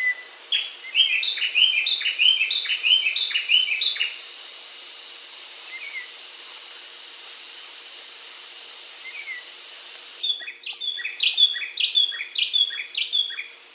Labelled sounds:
Riverside Wren (Cantorchilus semibadius)
- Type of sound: song